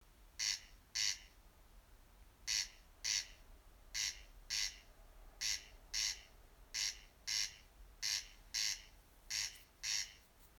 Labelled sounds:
Corn Crake (Crex crex)
- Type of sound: song
- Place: Ireland, County Donegal, County Donegal
- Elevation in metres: 10
- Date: 2019-05-23 23:14